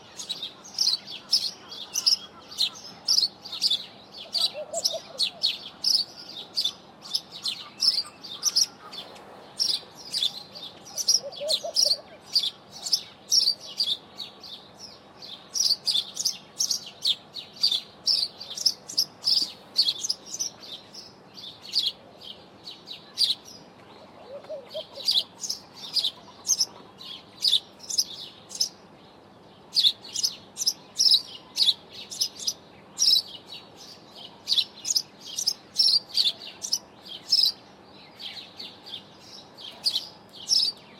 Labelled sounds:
House Sparrow (Passer domesticus)
- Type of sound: song
- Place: Cradock, Stormberg District, Eastern Cape, South Africa
- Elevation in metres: 900
- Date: 2018-08-24 07:00